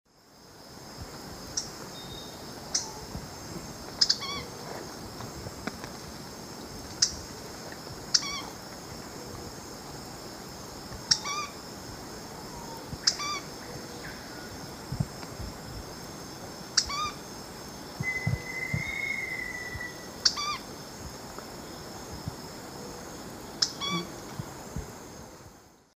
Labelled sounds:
Ruddy Spinetail (Synallaxis rutilans)
- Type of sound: song
- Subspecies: caquetensis
- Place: Orellana: 'Tiputini Biodiversity Station', Ecuador
- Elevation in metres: 235
- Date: 1995-02-07